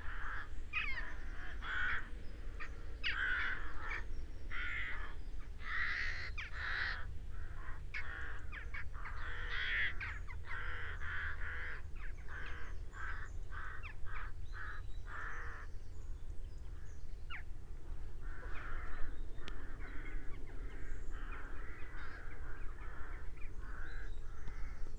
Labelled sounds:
Rook (Corvus frugilegus)